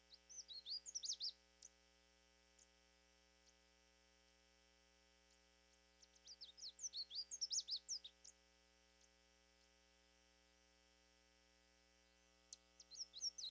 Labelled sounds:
Canada Warbler (Cardellina canadensis)
- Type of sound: song